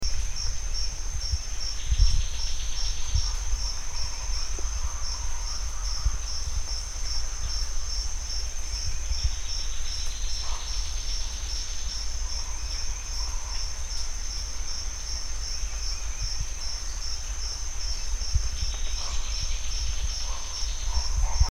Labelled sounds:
Pacific Antwren (Myrmotherula pacifica)
- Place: Colombia El canon del Rio Claro, Antioquia, Colombia
- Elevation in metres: 600
- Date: 2008-02-04 07:25